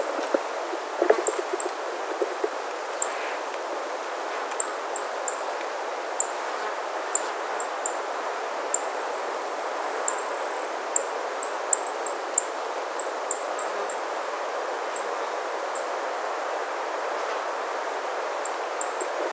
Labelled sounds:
Black-faced Bunting (Emberiza spodocephala)
- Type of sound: alarm call
- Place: Sumiin Khooloï, Khalkhgol, Dornod, Mongolia
- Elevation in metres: 900
- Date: 2019-07-20 09:00
- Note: alarm calls probably 2 birds